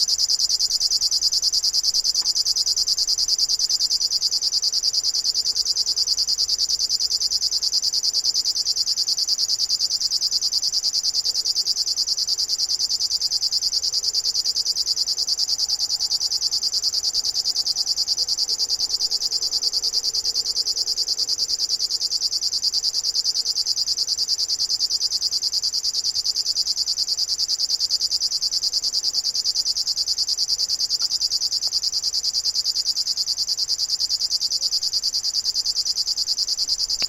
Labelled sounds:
River Warbler (Locustella fluviatilis)
- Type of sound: song